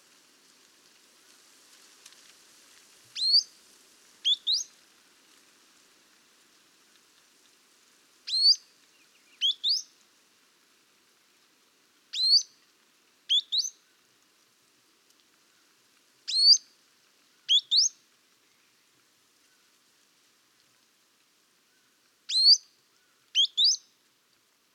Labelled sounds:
Ochre-cheeked Spinetail (Synallaxis scutata)
- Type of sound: song